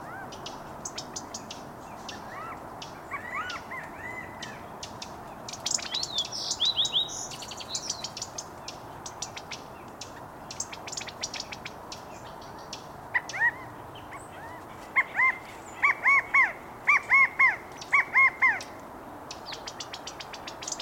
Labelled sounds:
California Quail (Callipepla californica)
- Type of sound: call, song
- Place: American River Parkway (East of Watt), Sacramento, Sacramento County, California, United States
- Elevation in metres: 10
- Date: 2016-12-25 16:30